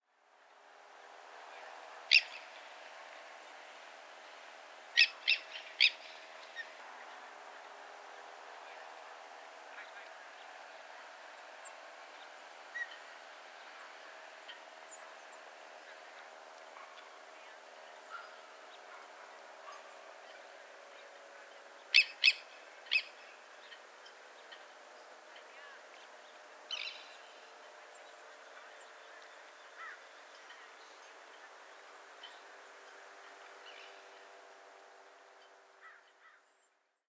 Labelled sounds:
Elegant Tern (Thalasseus elegans)
- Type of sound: call
- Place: Morro Bay State Park Campground (near Morro Bay), San Luis Obispo County, California, United States
- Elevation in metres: 0
- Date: 2019-09-05 17:06
- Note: There were Caspians in the area. (Recorded with iXY Røde microphone, using RødeRec app on iPhone 5s)